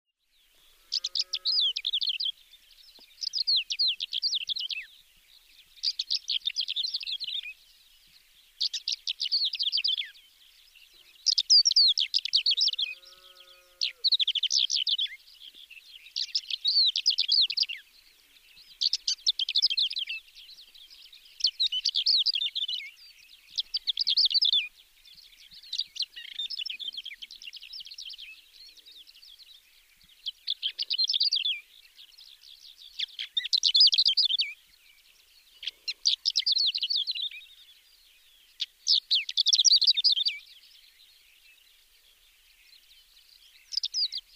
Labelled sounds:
Greater Short-toed Lark (Calandrella brachydactyla)
- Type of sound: song
- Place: Taukum desert, Kazakhstan
- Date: 2023-05-25 05:00